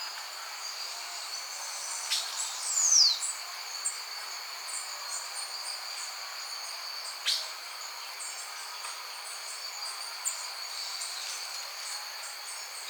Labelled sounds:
Bananaquit (Coereba flaveola)
- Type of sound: song